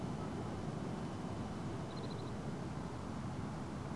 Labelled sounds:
Snow Bunting (Plectrophenax nivalis)
- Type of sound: nocturnal flight call
- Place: Marki, powiat wołomiński, mazowieckie, Poland
- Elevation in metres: 80
- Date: 2022-11-14 03:30